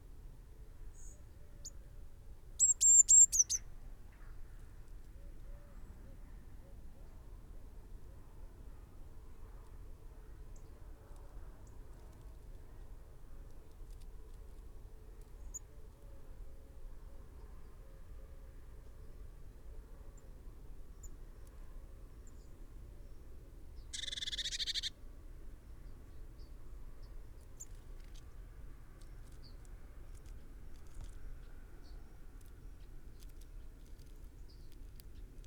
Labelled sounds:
Eurasian Blue Tit (Cyanistes caeruleus)
- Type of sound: call
- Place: Ryedale District (near Helperthorpe), North Yorkshire, England, United Kingdom
- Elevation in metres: 80
- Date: 2017-01-07 08:25